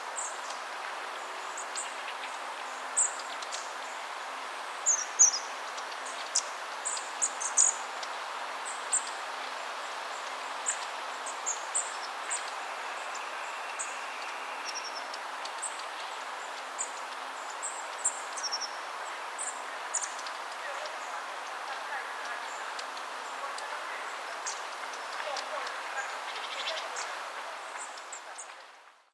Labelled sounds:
Long-tailed Tit (Aegithalos caudatus)
- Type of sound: call